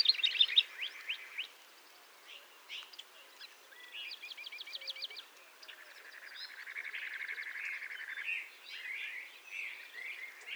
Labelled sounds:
House Wren (Troglodytes aedon)